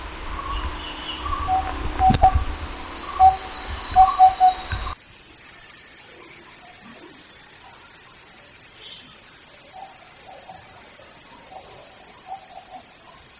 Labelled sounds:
Sunda Owlet (Taenioptynx sylvaticus)
- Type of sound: song
- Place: Tapan Road, West Sumatra, Sumatra, Indonesia
- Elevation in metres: 1100
- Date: 2015-03-01 10:30